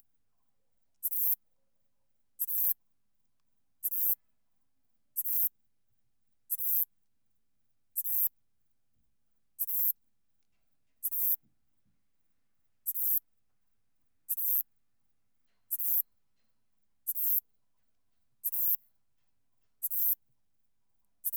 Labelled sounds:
Ephippiger diurnus
- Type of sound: calling song